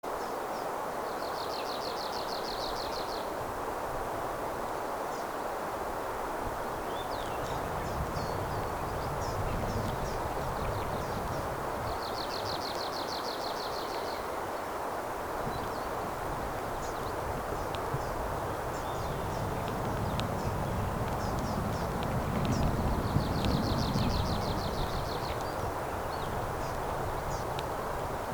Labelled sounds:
Arctic Warbler (Phylloscopus borealis)
- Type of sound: song
- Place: Momskiy Natsional'nyy Ulus, Sakha Republic, Russian Federation
- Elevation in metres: 420
- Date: 2021-06-16 21:30